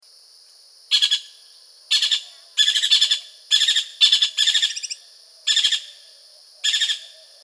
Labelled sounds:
Golden-cheeked Woodpecker (Melanerpes chrysogenys)
- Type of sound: call, duet, call duet
- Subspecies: chrysogenys
- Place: Singayta, San Blas, Nayarit, Mexico
- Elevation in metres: 10
- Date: 2019-04-28 17:53